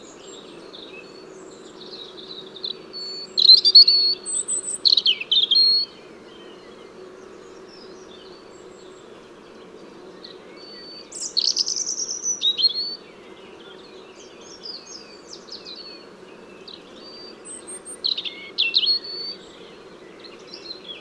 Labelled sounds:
European Robin (Erithacus rubecula)
- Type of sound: song